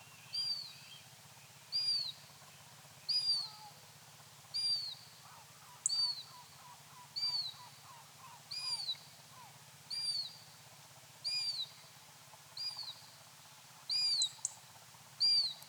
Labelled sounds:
Western Marsh Harrier (Circus aeruginosus)
- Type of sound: call